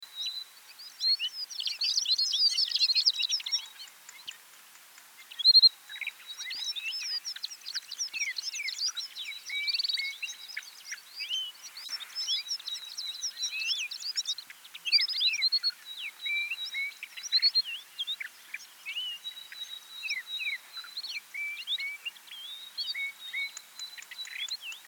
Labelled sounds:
Cape Canary (Serinus canicollis)
- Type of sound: song
- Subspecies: thompsonae
- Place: Matatiele reserve highlands, Matatiele Local Municipality, Alfred Nzo, Eastern Cape, South Africa
- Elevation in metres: 2000
- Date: 2019-11-13 05:58